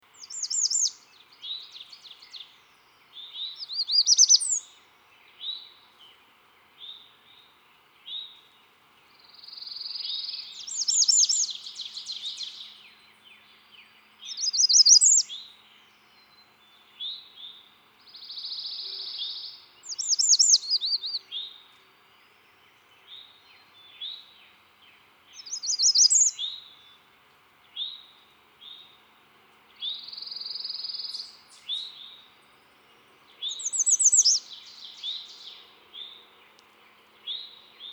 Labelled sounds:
American Redstart (Setophaga ruticilla)
- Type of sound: song
- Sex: male
- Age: adult
- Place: Lovewell Pond Yudicky Farm - Conservation Area (near Nashua), Hillsborough County, New Hampshire, United States
- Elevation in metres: 60
- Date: 2020-05-20 09:30